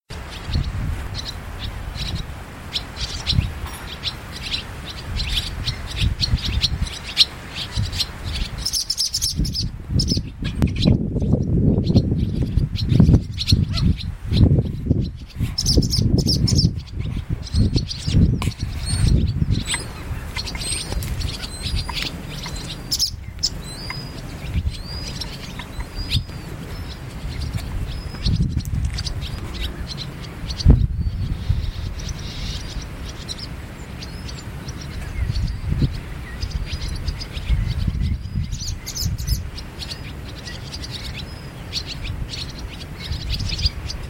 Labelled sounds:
Barn Swallow (Hirundo rustica)
- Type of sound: call, flight call, song
- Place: Nordwestmecklenburg (near Poel), Mecklenburg-Vorpommern, Germany
- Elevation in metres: 0
- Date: 2012-05-16 10:00